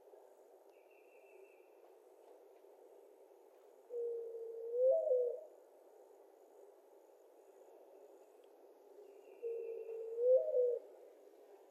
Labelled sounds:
Mourning Dove (Zenaida macroura)
- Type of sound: song